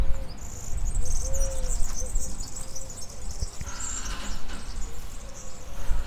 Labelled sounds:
European Serin (Serinus serinus)
- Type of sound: song
- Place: Baix Camp (near Cambrils), Tarragona, Catalunya, Spain
- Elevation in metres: 20
- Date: 2020-06-20 10:30